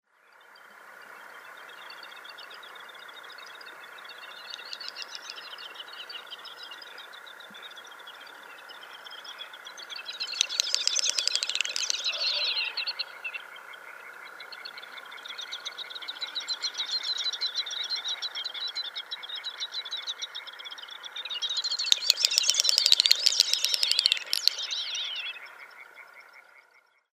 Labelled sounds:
Great Snipe (Gallinago media)
- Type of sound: call
- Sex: male
- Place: Podlaskie Voivodeship, Poland
- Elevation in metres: 140
- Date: 2015-05-28 21:30
- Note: habitat: wet meadow in river valley behaviour: few males lekking in area